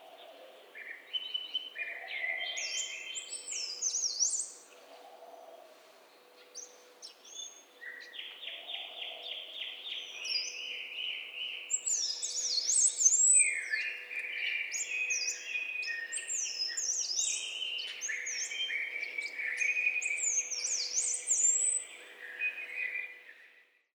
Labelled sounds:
Yellow-browed Warbler (Phylloscopus inornatus)